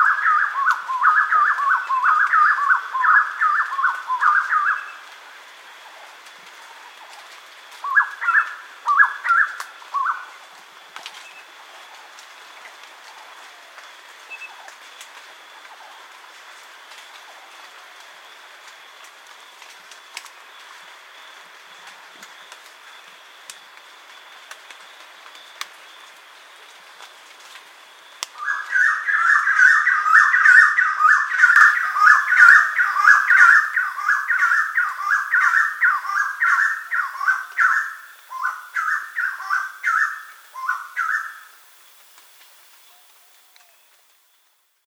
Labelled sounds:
Chestnut Wood Quail (Odontophorus hyperythrus)
- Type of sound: song